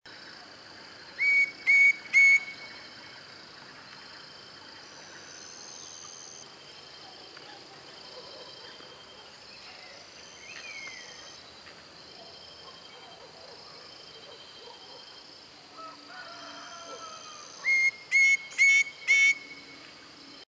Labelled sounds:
Ringed Woodpecker (Celeus torquatus)
- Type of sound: song
- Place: Floresta Amazonica Hotel, Alta Floresta, MT, Brazil
- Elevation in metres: 280
- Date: 2000-09-11 05:50